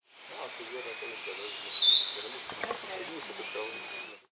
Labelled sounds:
Forest Elaenia (Myiopagis gaimardii)
- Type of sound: song
- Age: adult
- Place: Humedal Laguna Rio Viejo, San Luís, Tolima, Colombia
- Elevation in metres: 420
- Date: 2023-04-15 07:38